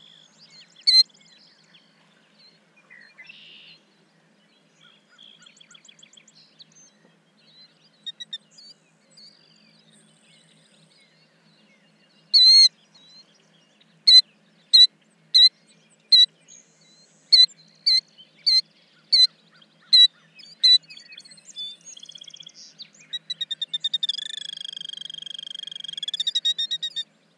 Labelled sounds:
Killdeer (Charadrius vociferus)
- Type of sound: call